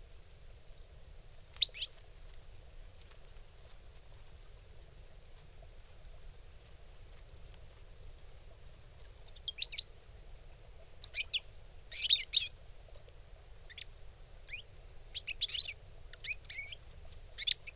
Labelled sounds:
European Goldfinch (Carduelis carduelis)